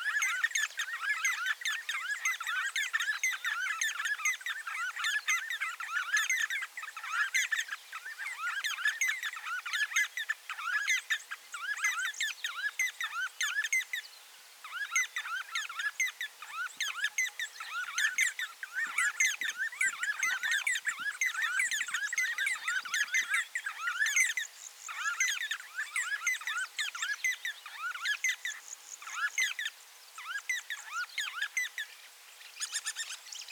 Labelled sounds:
D'Arnaud's Barbet (Trachyphonus darnaudii)
- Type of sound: duet, song
- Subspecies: boehmi
- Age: adult
- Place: Samburu National Reserve, Samburu County, Kenya
- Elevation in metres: 850
- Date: 2014-10-16 07:29
- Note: 2 birds singing in acacia tree about 3 feet apart in arid savannah, some bobbing and tail movement but not exaggerated. Recording extracted from camera video. Amplified and high pass filters applied using Audacity